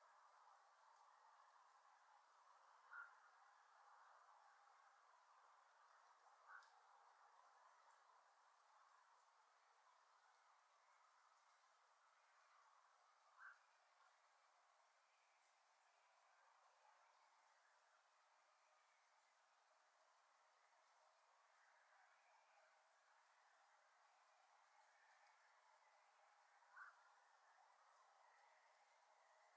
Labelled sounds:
Black-crowned Night Heron (Nycticorax nycticorax)
- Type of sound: nocturnal flight call
- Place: Fontaine-le-Comte, Vienne, Nouvelle-Aquitaine, France
- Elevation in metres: 140
- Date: 2020-04-27 04:34